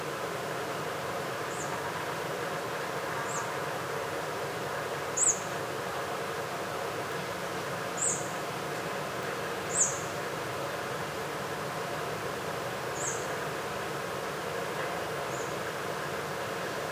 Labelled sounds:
Hawfinch (Coccothraustes coccothraustes)
- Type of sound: nocturnal flight call
- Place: Montpellier, Hérault, Occitanie, France
- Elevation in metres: 40
- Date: 2022-10-13 04:02